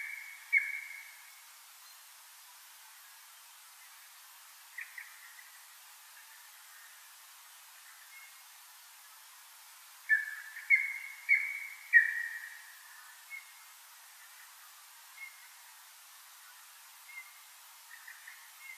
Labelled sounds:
Greater Spotted Eagle (Clanga clanga)